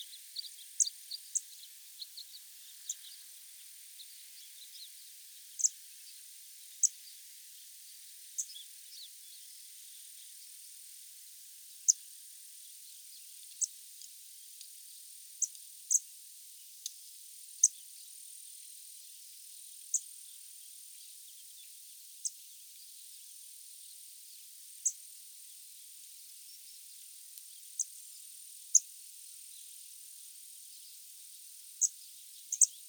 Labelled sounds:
Lark Sparrow (Chondestes grammacus)
- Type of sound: alarm call, call
- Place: Privanzas Los Mochis Ahome, Sinaloa, Mexico
- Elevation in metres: 10
- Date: 2020-03-01 08:30